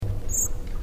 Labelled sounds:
Common Blackbird (Turdus merula)
- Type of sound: call
- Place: Zawadowskie Islands Vistula River Warsaw, Poland
- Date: 2009-12-20 13:00